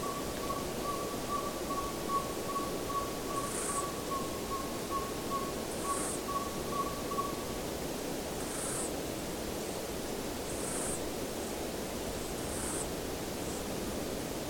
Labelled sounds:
Northern Saw-whet Owl (Aegolius acadicus)